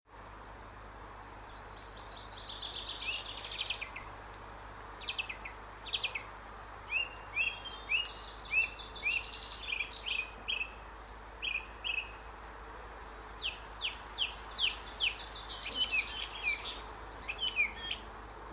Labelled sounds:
Song Thrush (Turdus philomelos)
- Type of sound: song
- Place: Caniçal de Lanhelas, Gondarém, Vila Nova de Cerveira, Viana do Castelo, Portugal
- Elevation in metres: 10
- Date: 2019-04-13 15:06